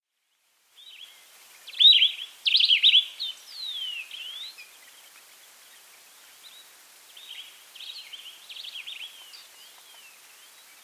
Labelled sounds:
Sombre Greenbul (Andropadus importunus)
- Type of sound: song
- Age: adult
- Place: Kowie River valley, Bathurst District, Eastern Cape, South Africa
- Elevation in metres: 110
- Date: 2021-05-22 07:40
- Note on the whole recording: Calling from the top of a shrub in valley bush, with other conspecifics calling in the distance